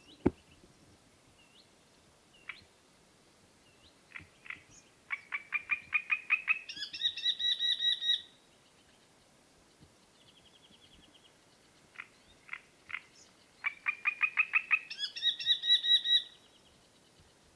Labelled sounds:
Great Reed Warbler (Acrocephalus arundinaceus)
- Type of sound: song